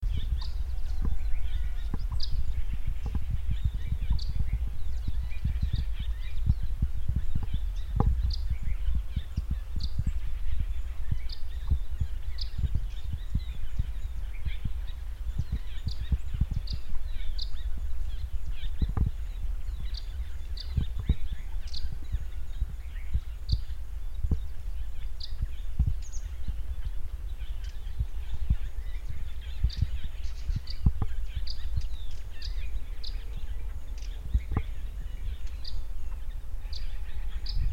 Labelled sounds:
Buff-throated Warbler (Phylloscopus subaffinis)
- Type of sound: call
- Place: Ukhrul, Manipur, India
- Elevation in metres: 1900
- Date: 2015-01-20 08:00
- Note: (very) common here in scrubby habitat at ca. 1800m